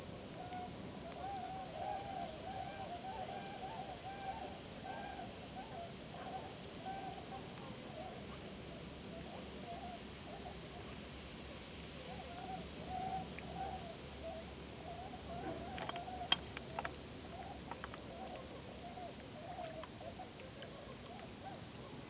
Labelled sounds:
Tundra Swan (Cygnus columbianus)
- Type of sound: nocturnal flight call
- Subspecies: bewickii
- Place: Radonvilliers, Aube, Grand Est, France
- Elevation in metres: 140
- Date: 2022-01-01 00:30